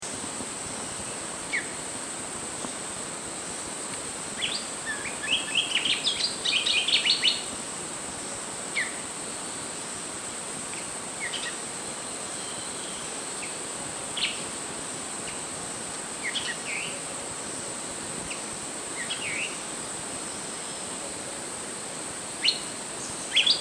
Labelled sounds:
White-bellied Fantail (Rhipidura euryura)
- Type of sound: song
- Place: Cibodas, Java, Indonesia